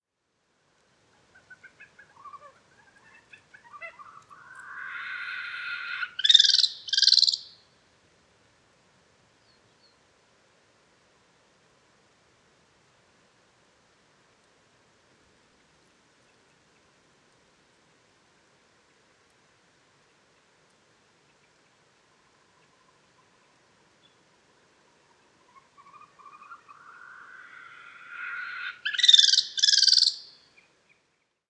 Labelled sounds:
Northern Hawk-Owl (Surnia ulula)
- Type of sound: call, song
- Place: Umeå stad, Västerbottens län, Sweden
- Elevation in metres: 10
- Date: 2022-03-01 09:00
- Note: Male and female engaged in courting activities. Undisclosed locality